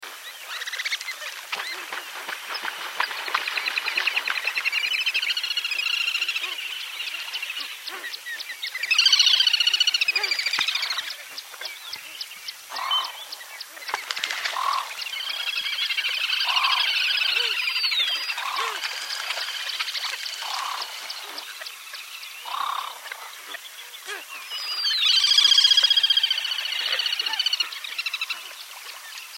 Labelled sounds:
Little Grebe (Tachybaptus ruficollis)
- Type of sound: call
- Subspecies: capensis
- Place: De Hoop Nature Reserve, South Africa
- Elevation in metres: 100
- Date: 2010-07-24 7:53
- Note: Several other species calling